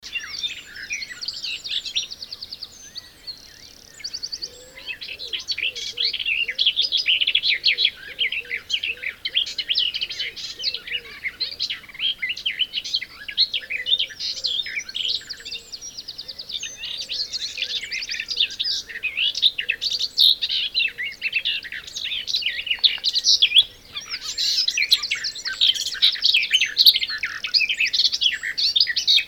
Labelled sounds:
Garden Warbler (Sylvia borin)
- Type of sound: song
- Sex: male
- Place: Ryedale District (near Weaverthorpe), North Yorkshire, England, United Kingdom
- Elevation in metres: 110
- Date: 2010-05-10 06:00
- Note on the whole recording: Garden warbler singing ... binaural recording with dummy head